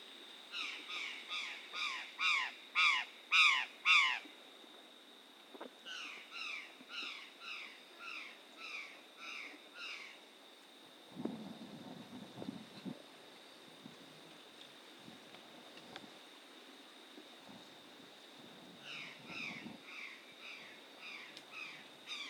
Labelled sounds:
Curl-crested Jay (Cyanocorax cristatellus)